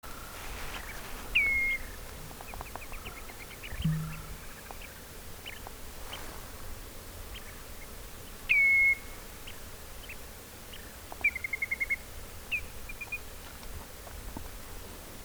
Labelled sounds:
Common Redshank (Tringa totanus)
- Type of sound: call
- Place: Zhalagash District, Kyzylorda Province, Kazakhstan
- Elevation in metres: 100
- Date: 2014-04-30 19:00